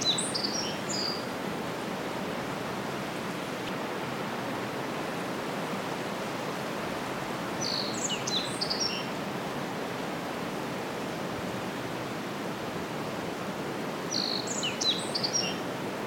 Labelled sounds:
Meadow Bunting (Emberiza cioides)
- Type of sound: song